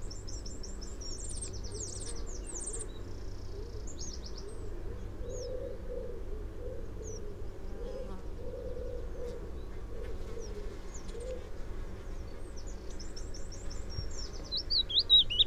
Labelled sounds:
Willow Warbler (Phylloscopus trochilus)